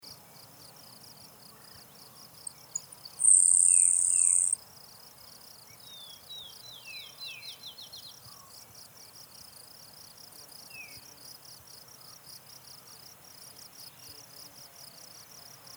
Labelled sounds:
Grasshopper Sparrow (Ammodramus savannarum)
- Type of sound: song
- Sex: male
- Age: adult
- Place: Woodmont Orchard Hollis, Hillsborough County, New Hampshire, United States
- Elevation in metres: 120
- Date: 2020-06-06 12:00